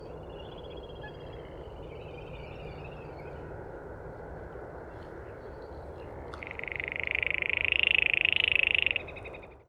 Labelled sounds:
Baillon's Crake (Zapornia pusilla)
- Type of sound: song
- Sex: male
- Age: adult
- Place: Le Pradet, Var, Provence-Alpes-Côte d'Azur, France
- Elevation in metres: 20
- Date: 2021-04-20 06:30